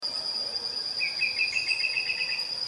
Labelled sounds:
Dusky Antbird (Cercomacroides tyrannina)
- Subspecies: tyrannina
- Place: Talauta, El Peñón, Cundinamarca, Colombia
- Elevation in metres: 1000
- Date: 2018-08-25 07:30